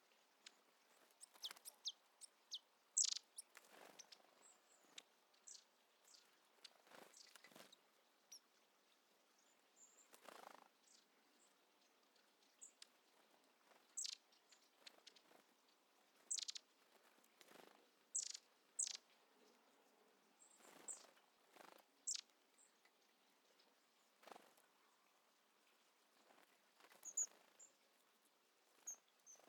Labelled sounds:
Long-tailed Tit (Aegithalos caudatus)